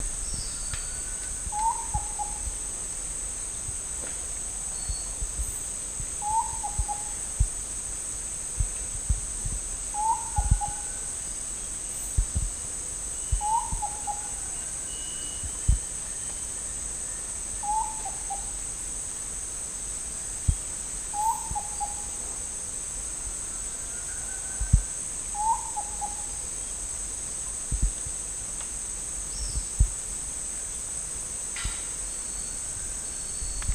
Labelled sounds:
Dusky Pigeon (Patagioenas goodsoni)
- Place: San Cipriano, Buenaventura, Valle del Cauca, Colombia
- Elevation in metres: 80
- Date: 2023-06-20 07:00